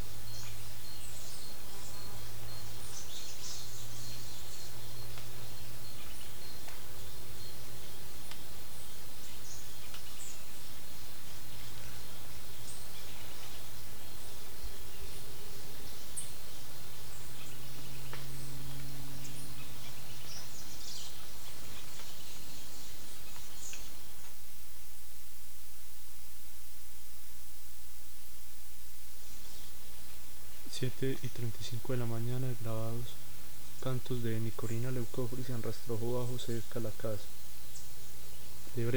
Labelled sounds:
Grey-breasted Wood Wren (Henicorhina leucophrys)
- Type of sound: song